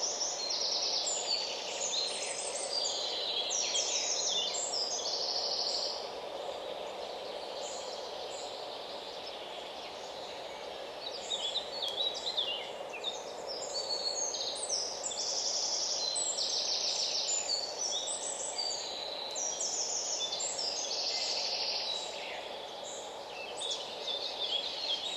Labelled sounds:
Eurasian Wren (Troglodytes troglodytes)
- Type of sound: song